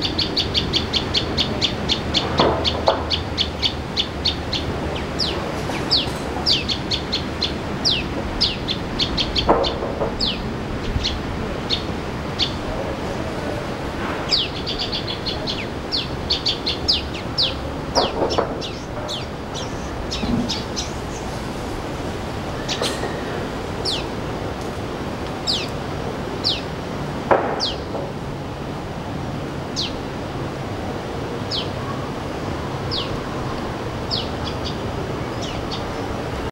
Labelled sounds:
Common Tailorbird (Orthotomus sutorius)
- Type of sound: call